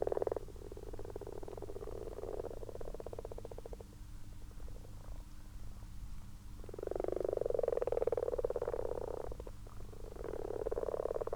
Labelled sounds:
Common Frog (Rana temporaria)
- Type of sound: advertisement call